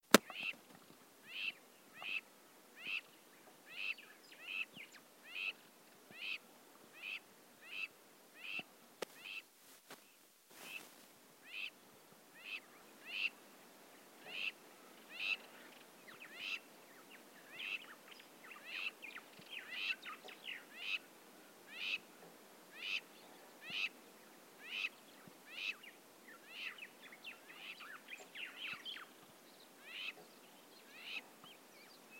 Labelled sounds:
Crowned Lapwing (Vanellus coronatus)
- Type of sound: alarm call
- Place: Klerksdorp, Southern DC, North West, South Africa
- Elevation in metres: 1600
- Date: 2018-10-02 06:00